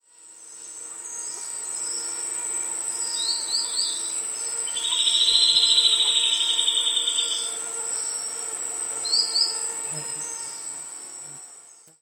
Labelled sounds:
Guianan Woodcreeper (Lepidocolaptes albolineatus)
- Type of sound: song
- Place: Roura, Beauséjour, French Guiana
- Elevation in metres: 110
- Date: 2019-09-15 10:30